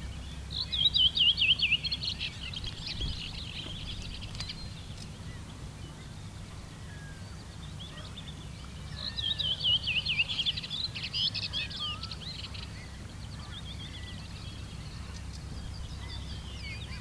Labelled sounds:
Redwing (Turdus iliacus)
- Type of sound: song